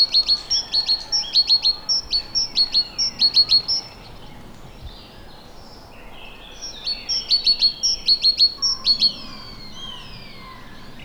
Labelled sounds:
Great Tit (Parus major)
- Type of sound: song